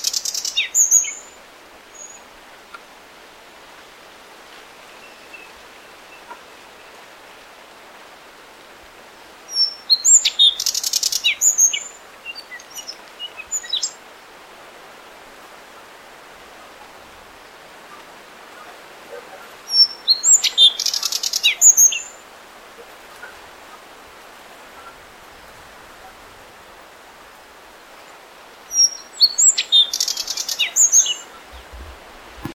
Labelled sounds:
White-bellied Bush Chat (Saxicola gutturalis)